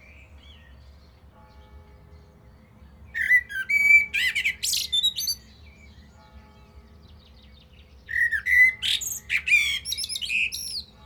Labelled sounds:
Common Blackbird (Turdus merula)
- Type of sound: song